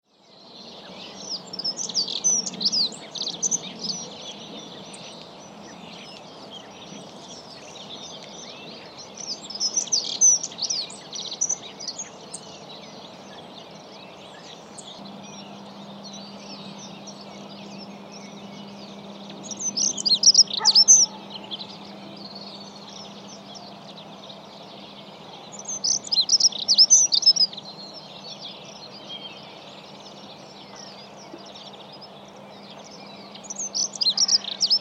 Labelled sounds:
Dunnock (Prunella modularis)
- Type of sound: male singing two different tunes
- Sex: male
- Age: adult
- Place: Pedralba, Portor, A Baña, A Coruña, Galicia, Spain
- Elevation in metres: 260
- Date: 2022-03-02 11:30